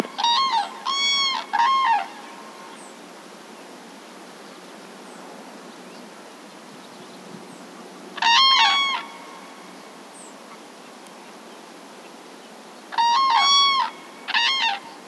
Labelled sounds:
Common Crane (Grus grus)
- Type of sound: call
- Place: Brandenburg (near Zehdenick), Brandenburg, Germany
- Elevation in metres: 50
- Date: 2017-03-11 16:00